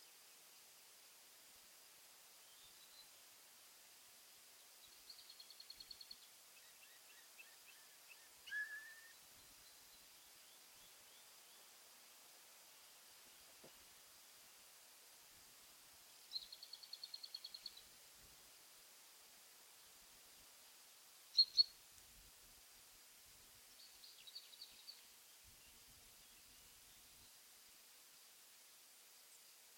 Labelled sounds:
Semicollared Flycatcher (Ficedula semitorquata)
- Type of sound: song